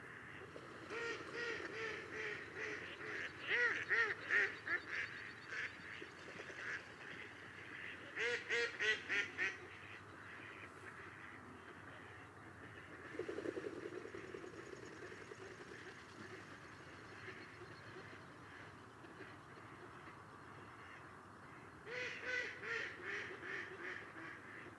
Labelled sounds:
Mallard (Anas platyrhynchos)
- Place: Arrondissement de Saint-Jean-d'Angély (near Saint-Savinien), Charente-Maritime, Nouvelle-Aquitaine, France
- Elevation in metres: 0
- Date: 2020-12-03